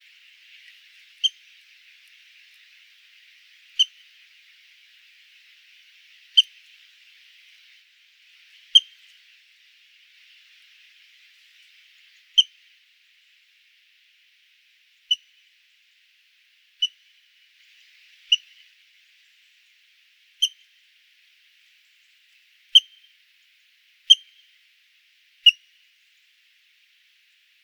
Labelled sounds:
Water Rail (Rallus aquaticus)
- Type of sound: alarm call
- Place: Grosseto, Provincia di Grosseto, Toscana, Italy
- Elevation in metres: 0
- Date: 2014-12-01 15:30